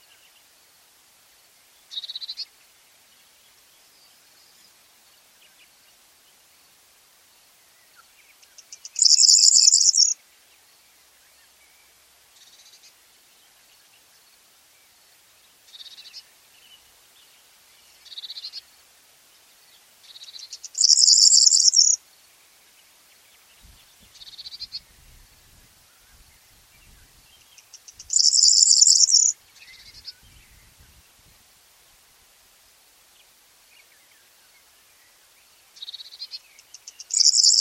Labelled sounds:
Corn Bunting (Emberiza calandra)
- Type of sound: song